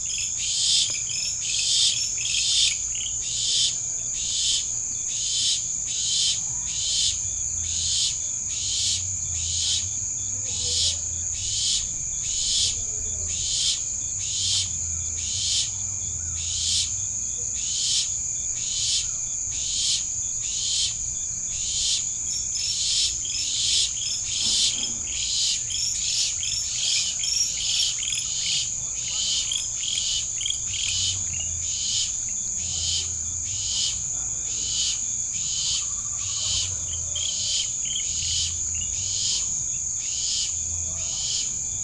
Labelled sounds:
American Barn Owl (Tyto furcata)
- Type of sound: begging call, call, flight call
- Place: Rancho La Belén, Najasa, Camagüey, Cuba
- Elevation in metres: 130
- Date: 2018-03-01 18:50